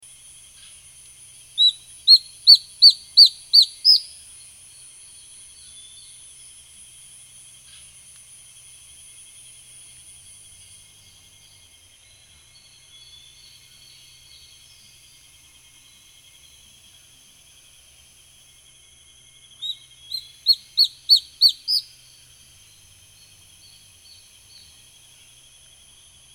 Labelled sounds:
Magdalena Antbird (Sipia palliata)
- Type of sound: song
- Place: Bellavista Reserve, Victoria, Caldas, Colombia
- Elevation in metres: 950
- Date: 2011-06-30 10:00
- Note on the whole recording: natural vocalization; song from a male bird, from neighboring territory to the one in XC82507. The bird switched from full song to partial song when I approached too closely